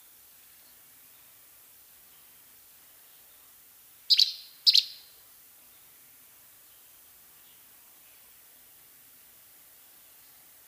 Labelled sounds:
American Grey Flycatcher (Empidonax wrightii)
- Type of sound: song